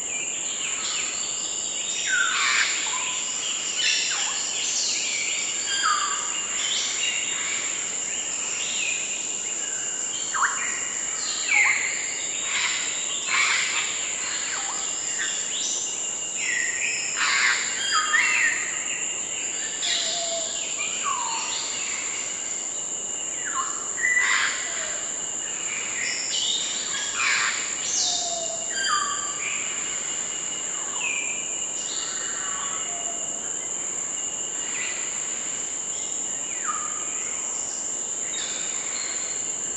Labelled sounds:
Grey Parrot (Psittacus erithacus)
- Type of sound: call